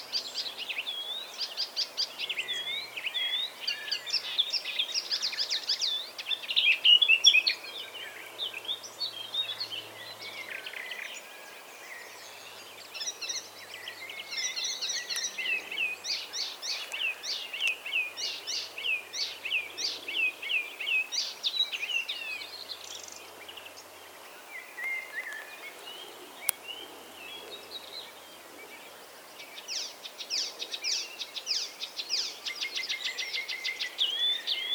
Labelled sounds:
Icterine Warbler (Hippolais icterina)
- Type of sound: song